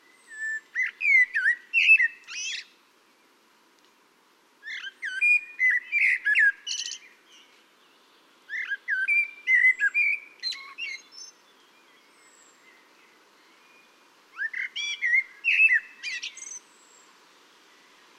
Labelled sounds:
Common Blackbird (Turdus merula)
- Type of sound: song